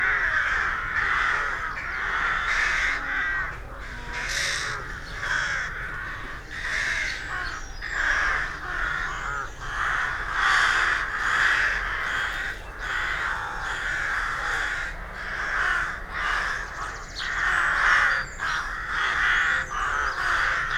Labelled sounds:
Rook (Corvus frugilegus)
- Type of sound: begging call, call, flight call
- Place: Argyll and Bute, Scotland, United Kingdom
- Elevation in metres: 20
- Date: 2018-06-22 10:54